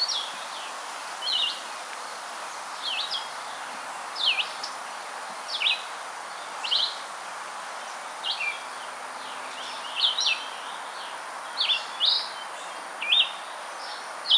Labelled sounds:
Red-eyed Vireo (Vireo olivaceus)
- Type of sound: song